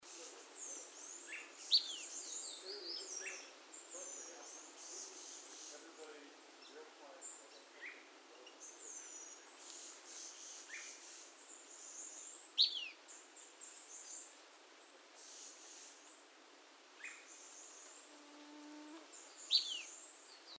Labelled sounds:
Tropical Pewee (Contopus cinereus)
- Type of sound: song, daytime song
- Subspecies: cinereus
- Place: Hotel Simone, Itatiaia NP, Rio de Janeiro state, Brazil
- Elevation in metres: 1050
- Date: 2006-11-13 13:15